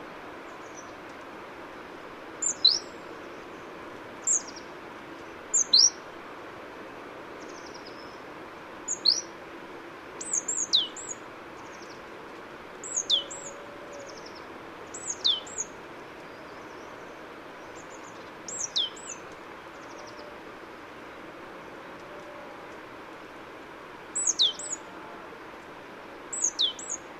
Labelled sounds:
Great Tit (Parus major)
- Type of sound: song